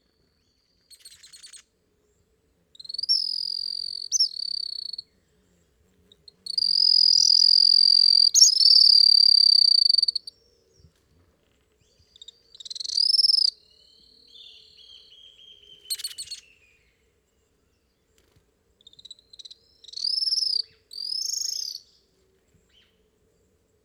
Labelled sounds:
Plain Inezia (Inezia inornata)
- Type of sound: call, song
- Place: Porto Murtinho, Mato Grosso do Sul, Brazil
- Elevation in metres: 120
- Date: 2023-11-19 07:00